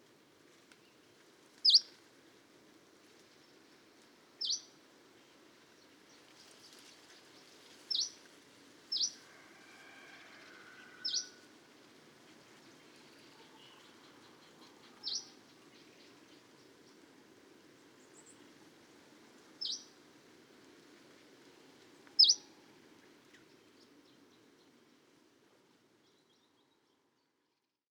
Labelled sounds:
Canary Islands Chiffchaff (Phylloscopus canariensis)
- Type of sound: call